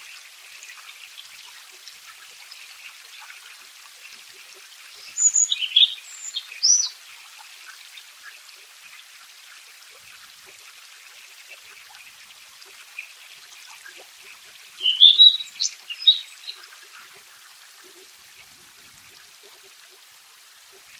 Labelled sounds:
Common Redstart (Phoenicurus phoenicurus)
- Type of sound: song